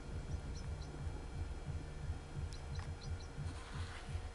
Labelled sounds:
Common Blackbird (Turdus merula)
- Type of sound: call
- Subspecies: merula
- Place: Gmina Kęty (near Kęty), Powiat oświęcimski, Małopolskie, Poland
- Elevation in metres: 280
- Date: 2022-01-21 15:00